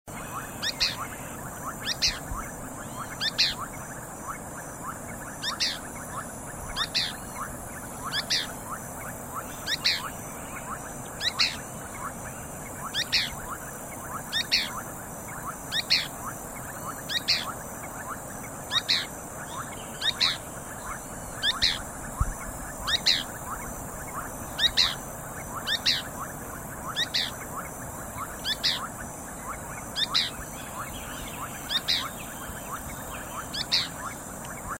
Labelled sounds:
Pale-breasted Spinetail (Synallaxis albescens)
- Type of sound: call
- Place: Puntarenas, Costa Rica
- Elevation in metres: 0
- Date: 2013-08-25 17:30